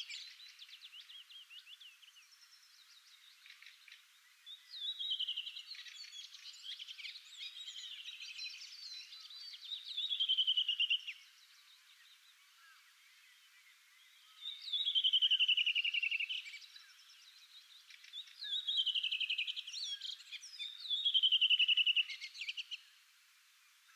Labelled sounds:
Redwing (Turdus iliacus)
- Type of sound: song